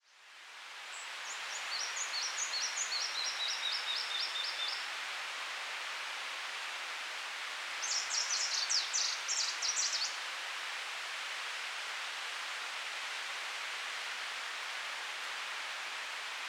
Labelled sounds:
Red-breasted Flycatcher (Ficedula parva)
- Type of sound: song
- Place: Borjomi Central Park, Georgia
- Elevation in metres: 850
- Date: 2022-05-04 12:00